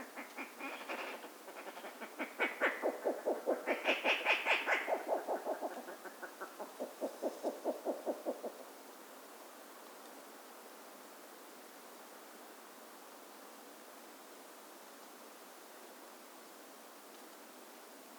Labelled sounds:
Rufous-legged Owl (Strix rufipes)